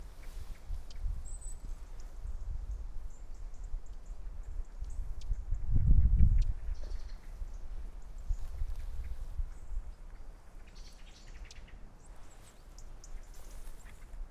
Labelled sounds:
Dusky Warbler (Phylloscopus fuscatus)
- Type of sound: call
- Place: Ostvorpommern (near Kröslin), Mecklenburg-Vorpommern, Germany
- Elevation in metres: 10
- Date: 2015-10-19 15:00